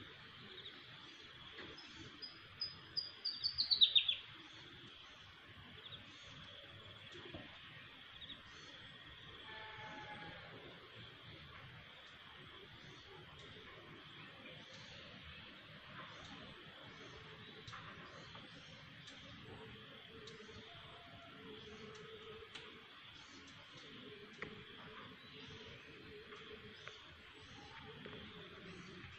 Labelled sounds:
Olive Sunbird (Cyanomitra olivacea)